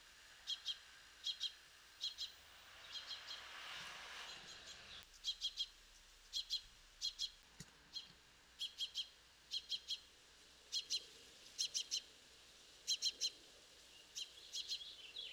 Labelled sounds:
House Finch (Haemorhous mexicanus)
- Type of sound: begging call